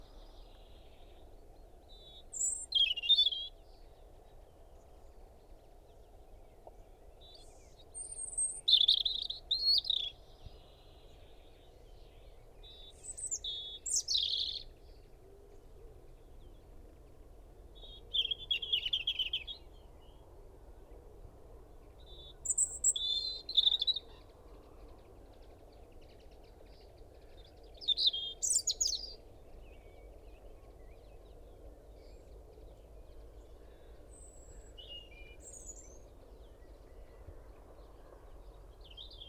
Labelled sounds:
European Robin (Erithacus rubecula)
- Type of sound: song
- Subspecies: melophilus
- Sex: male
- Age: adult
- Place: Ryedale District, (near West Lutton), North Yorkshire, England, United Kingdom
- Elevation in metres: 100
- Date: 2021-04-18 06:00
- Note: Robin song ... dpa 4060s in parabolic to MxPre3 ... not edited ... background noise